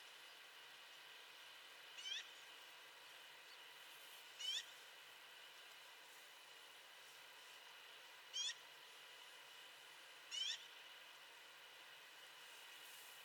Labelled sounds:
Black-billed Magpie (Pica hudsonia)
- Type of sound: call